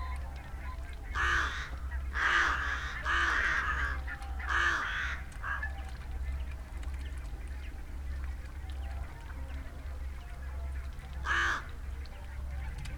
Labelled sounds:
Rook (Corvus frugilegus)